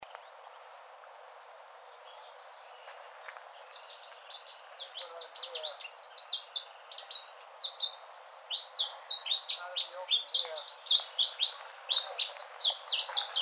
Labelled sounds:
Buff-breasted Mountain Tanager (Dubusia taeniata)
- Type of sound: song
- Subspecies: stictocephala
- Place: Carpish Tunnel, near Huanuco, Peru
- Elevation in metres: 2700
- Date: 2010-05-26 07:15
- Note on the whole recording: Response to playback. One of pair present